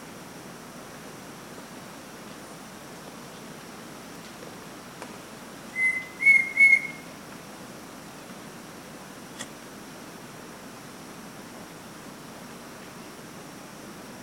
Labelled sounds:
White-bellied Antpitta (Grallaria hypoleuca)
- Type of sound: song